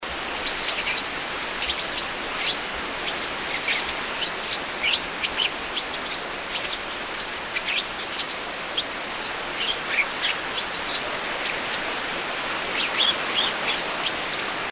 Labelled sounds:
Green-tailed Sunbird (Aethopyga nipalensis)
- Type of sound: song
- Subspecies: koelzi
- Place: Narphung, Trashigang, Bhutan
- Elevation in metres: 2100
- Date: 2012-11-20 14:30
- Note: Male singing from the understory in open woodland